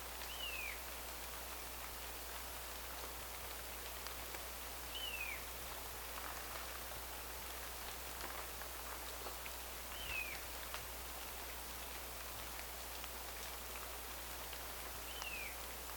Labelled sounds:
Ocellated Tapaculo (Acropternis orthonyx)
- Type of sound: flight call, song
- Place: Finca el Vergel, Vereda Toche, limite entre Cajamarca y Salento entre Quindio y Tolima, Colombia
- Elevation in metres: 3500
- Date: 2008-05-02 06:20
- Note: Ref OHM025A 0244. Un individuo en borde de bosque. 60m del Mic. Bosque altoandino. Vocalización Natural. Camino hacia la Primavera. Grabaciones realizadas en compañía de Diego Duque Montoya